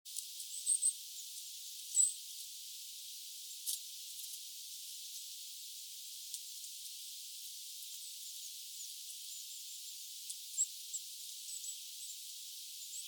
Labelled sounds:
Goldcrest (Regulus regulus)
- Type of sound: call
- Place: Augsburg, Siebentischwald, Siebenbrunner Quellflur, Germany
- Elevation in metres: 500
- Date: 2012-12-06 08:00